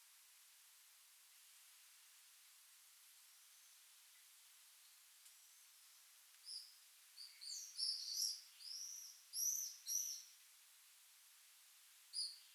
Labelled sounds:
Common Swift (Apus apus)
- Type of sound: song